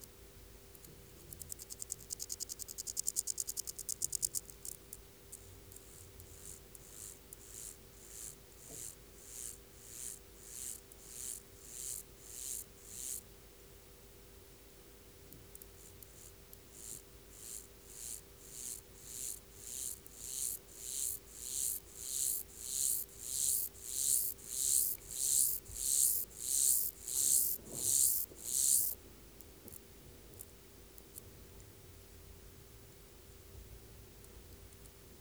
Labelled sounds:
Mottled Grasshopper (Myrmeleotettix maculatus)